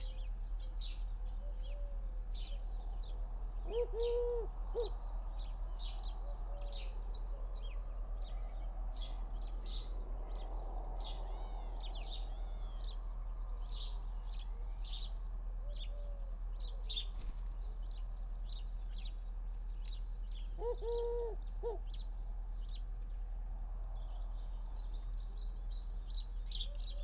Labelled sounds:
Eurasian Collared Dove (Streptopelia decaocto)